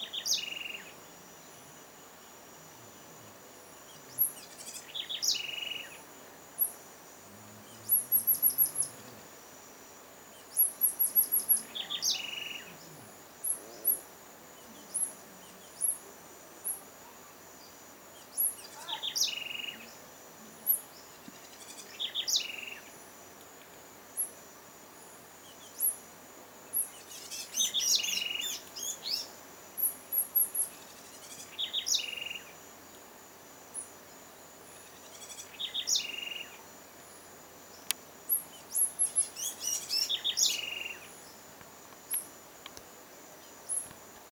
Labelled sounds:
House Wren (Troglodytes aedon)
- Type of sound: song